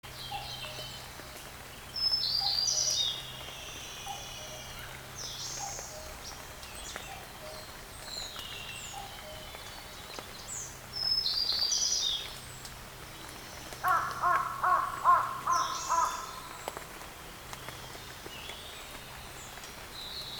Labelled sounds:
Tristram's Bunting (Emberiza tristrami)
- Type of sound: song
- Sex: male
- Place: Gornyy Khutor, Chernigovskiy rayon, Primorskiy kray, Russian Federation
- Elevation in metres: 180
- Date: 2015-05-20 08:30